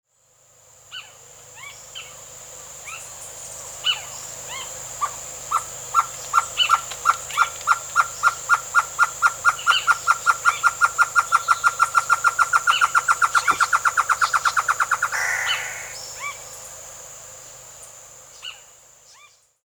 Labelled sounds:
Great Antshrike (Taraba major)
- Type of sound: song
- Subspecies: semifasciatus
- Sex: male
- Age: adult
- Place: Iranduba, Amazonas, Brazil
- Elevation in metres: 30
- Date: 2021-02-21 08:00
- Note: Recording slightly modified, no intervals shortened. The individual was in a deep Heliconia sp. tangle in the understory of the várzea. The habitat was a dense várzea in the edge of the Amazon River. He was moving slowly around the Heliconia sp. tangle and always hidden, did not show signs of stress. Male plummage very distinctive, blackish with white spots. No females around